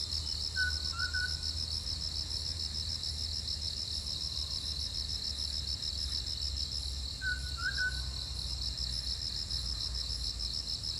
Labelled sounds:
Streak-breasted Scimitar Babbler (Pomatorhinus ruficollis)
- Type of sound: song
- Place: Fuzhou National Forest Park, Fuzhou, Fujian, China
- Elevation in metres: 80
- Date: 2023-06-19 09:00